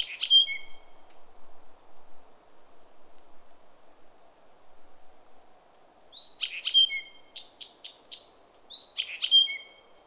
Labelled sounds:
Blyth's Reed Warbler (Acrocephalus dumetorum)